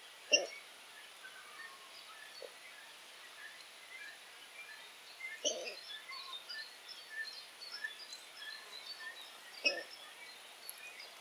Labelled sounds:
Water Rail (Rallus aquaticus)
- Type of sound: call